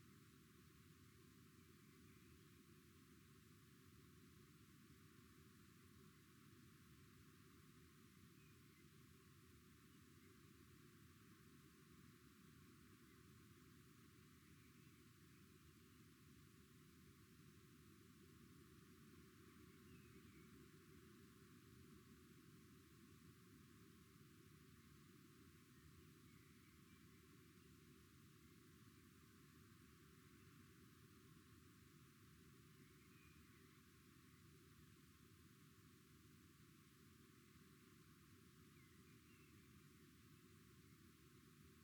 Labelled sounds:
Common Blackbird (Turdus merula)
- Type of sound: dawn song